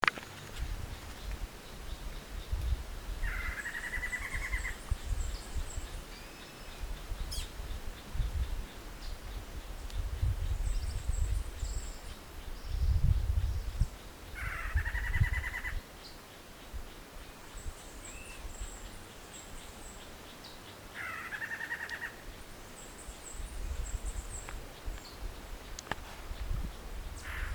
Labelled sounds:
Black-crested Antshrike (Sakesphorus canadensis)
- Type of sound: call
- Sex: male
- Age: adult
- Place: Coloso, Sucre, Montes de Maria, Colombia
- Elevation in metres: 25
- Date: 2016-11-08 07:00